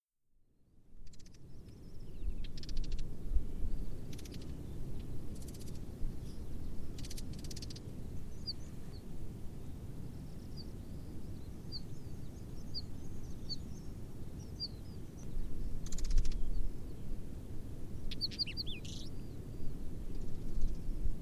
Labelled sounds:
Northern Wheatear (Oenanthe oenanthe)
- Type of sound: call
- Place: Inishbofin, Galway, Ireland
- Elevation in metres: 30
- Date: 2015-04-07 10:30
- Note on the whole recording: Two male Wheatears indulge in a kind of sonic face-off in the presence of a female. The female was, I believe, the partner of one of the males. Tetchy chattering, snatches of song and a few high-pitched whistles (the latter a regular component of Wheatear vocabulary, although generally reserved for the breeding season when the whistle is linked to a hard 'chack' sound) can be heard. Over the first seven seconds, a sound reminiscent of ball-bearings being knocked together is, presumably, a sign of a confrontation. From 0:09 and for the next six seconds, the call note is delivered. At 0:18 a snatch of song can be heard. Nice Skylark calls occur at 0:41, 0:44. 0:46 and 0:54